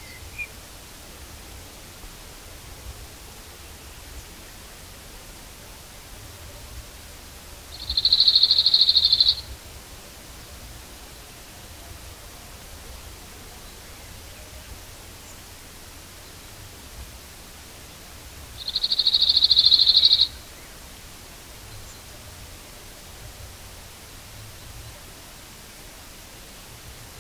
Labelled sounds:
Cirl Bunting (Emberiza cirlus)
- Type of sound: song